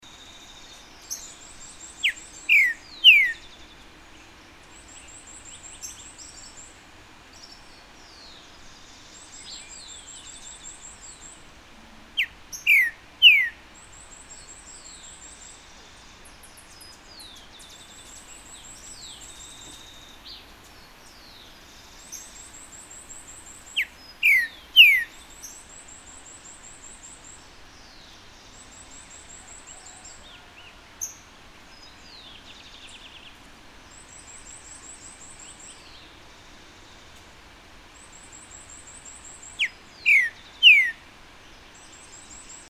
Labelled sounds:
Streaked Saltator (Saltator striatipectus)
- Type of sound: song
- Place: Laguna de Pedro Palo, Cundinamarca, Colombia
- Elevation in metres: 2000
- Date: 2011-06-05 08:00